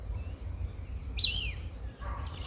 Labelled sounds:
Small-billed Elaenia (Elaenia parvirostris)
- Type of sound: call
- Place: Near Eclusa, Capão do Leão, Rio Grande do Sul, Brazil
- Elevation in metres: 10
- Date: 2019-10-01 08:30
- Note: In border of restinga forest